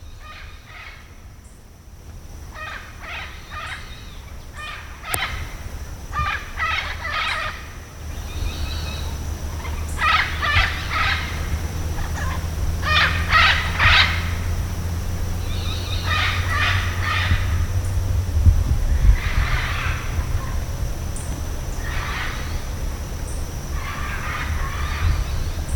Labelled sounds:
Vinaceous-breasted Amazon (Amazona vinacea)
- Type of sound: flight call
- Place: Parque Provincial Araucaria, San Pedro, Misiones, Argentina
- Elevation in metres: 550
- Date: 2019-03-20 18:00